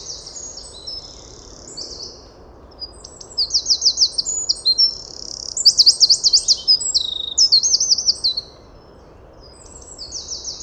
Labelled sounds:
Eurasian Wren (Troglodytes troglodytes)
- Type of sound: song